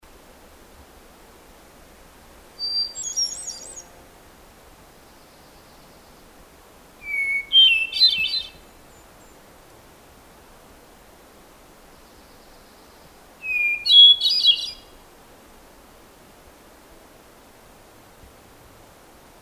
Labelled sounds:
Hermit Thrush (Catharus guttatus)
- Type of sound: song
- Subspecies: faxoni
- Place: Noland Divide Trail, Great Smoky Mountains National Park, Tennessee, United States
- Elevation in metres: 1700
- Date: 2013-06-12 10:00
- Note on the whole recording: First recording of this male on territory about 300 meters down from the trail head in mixed fir and deciduous forest